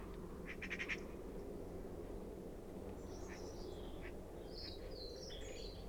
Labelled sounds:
Eurasian Magpie (Pica pica)
- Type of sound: call
- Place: Ryedale District (near West Lutton), North Yorkshire, England, United Kingdom
- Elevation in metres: 100
- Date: 2015-09-22 07:46
- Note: Magpie calls ... not filtered ... parabolic ... back ground noise